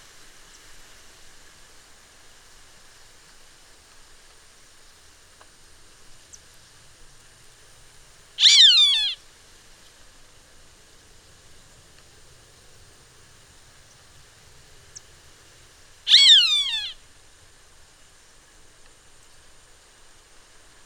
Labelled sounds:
Roadside Hawk (Rupornis magnirostris)